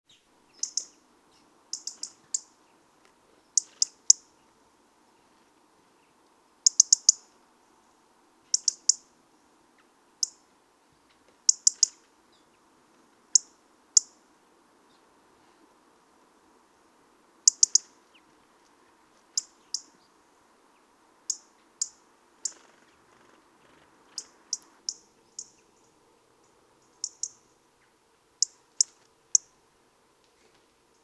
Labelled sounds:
European Robin (Erithacus rubecula)
- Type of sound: song
- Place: Tivedens National Park, Västergötland, Sweden
- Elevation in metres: 170
- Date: 2011-04-24 06:22